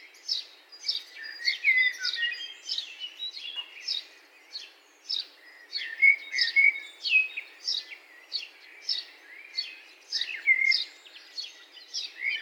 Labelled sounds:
House Sparrow (Passer domesticus)